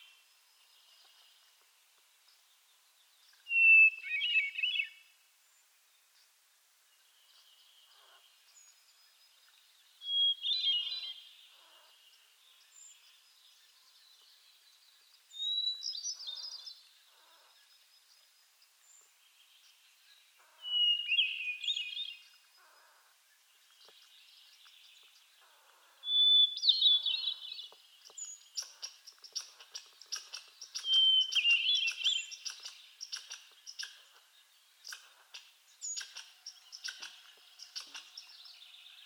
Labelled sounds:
Hermit Thrush (Catharus guttatus)
- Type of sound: song